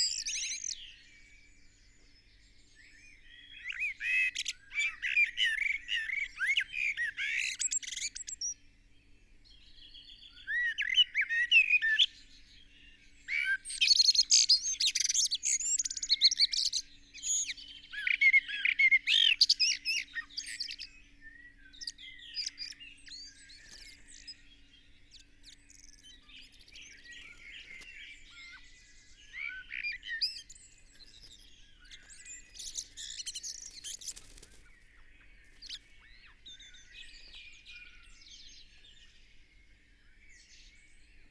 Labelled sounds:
Common Blackbird (Turdus merula)
- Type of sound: song